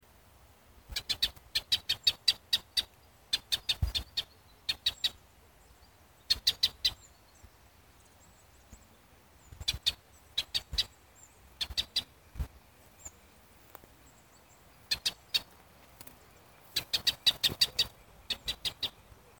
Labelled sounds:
Tacazze Sunbird (Nectarinia tacazze)
- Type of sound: call
- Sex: male
- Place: Castle Forest, Mt Kenya, Kenya
- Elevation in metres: 2000
- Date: 2016-11-10 17:40